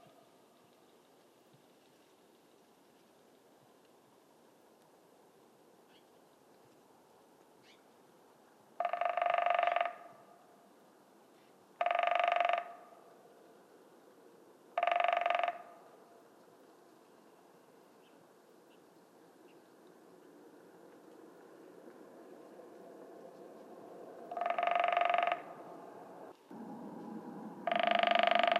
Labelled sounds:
Arizona Woodpecker (Leuconotopicus arizonae)
- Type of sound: drumming